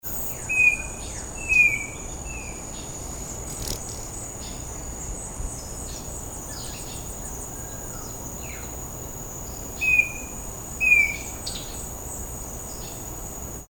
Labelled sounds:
Chestnut-backed Antbird (Poliocrania exsul)
- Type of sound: call
- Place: Bahía Drake, Puntarenas, Costa Rica
- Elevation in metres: 40
- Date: 2015-01-31 16:00